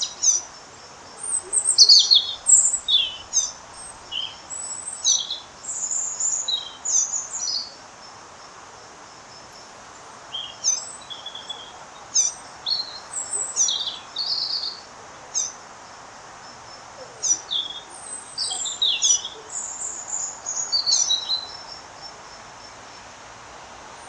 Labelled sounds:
Eurasian Blackcap (Sylvia atricapilla)
- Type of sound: call
- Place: Parque do Bom Jesus (near Braga), Braga, Braga, Portugal
- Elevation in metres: 400
- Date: 2024-01-06 17:24